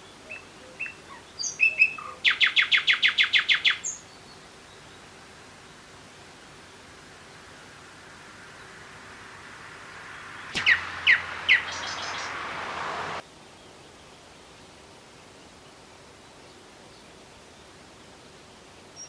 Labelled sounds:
Thrush Nightingale (Luscinia luscinia)
- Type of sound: song